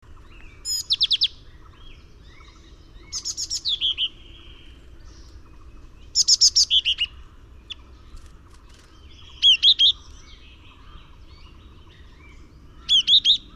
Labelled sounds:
Yellow-cheeked Tit (Machlolophus spilonotus)
- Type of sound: song?
- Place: Shillong, Meghalaya, India
- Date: 2006-01-09